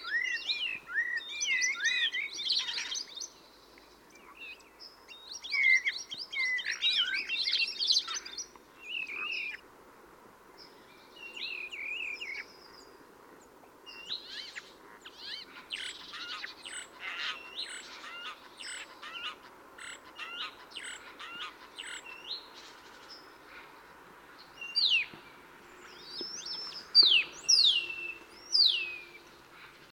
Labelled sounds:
Common Starling (Sturnus vulgaris)
- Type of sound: song